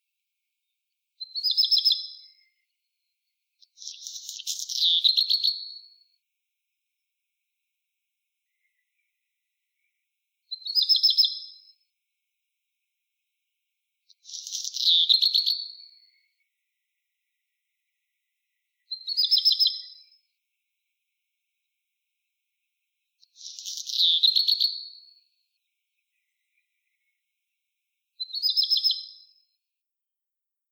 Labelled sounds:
Black Redstart (Phoenicurus ochruros)
- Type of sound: song